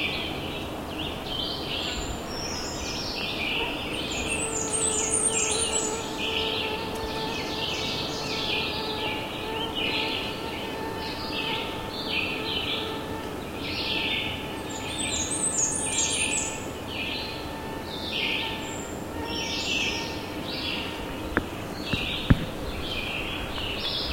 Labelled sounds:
Red-eyed Vireo (Vireo olivaceus)
- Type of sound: song